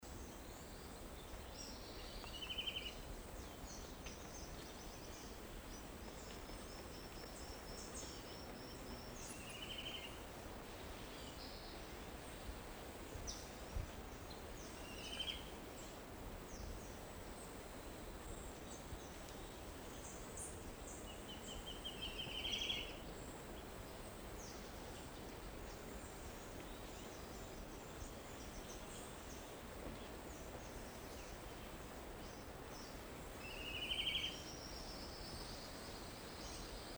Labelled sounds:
Spotted Woodcreeper (Xiphorhynchus erythropygius)
- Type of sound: song
- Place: 20km NNE Pedro Vicente Maldonado, Imbabura, Ecuador
- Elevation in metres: 560
- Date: 1997-07-11 12:30
- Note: Natural song with mixed flock